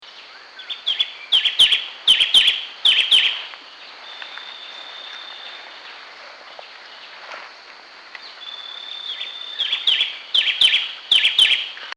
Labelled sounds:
Evergreen Forest Warbler (Bradypterus lopezi)
- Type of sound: call
- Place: Nyungwe Forest, Rwanda
- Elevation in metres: 2080
- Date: 2010-11-17 09:35